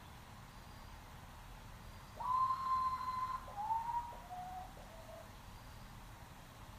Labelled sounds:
Common Potoo (Nyctibius griseus)
- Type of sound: song
- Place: Cali, Cali, Valle del Cauca, Colombia
- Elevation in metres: 1100
- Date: 2017-02-16 05:00
- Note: Recorded with my iPhone, from my bedroom window on a second floor. Bird relatively close outside at same height but too dark to be seen... always sings at night... sings... quiet for 30 seconds approx and then sing again... repeat